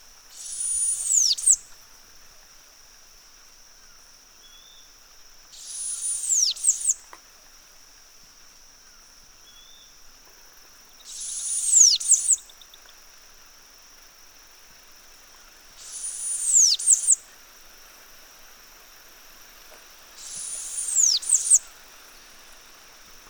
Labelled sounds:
Bananaquit (Coereba flaveola)
- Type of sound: song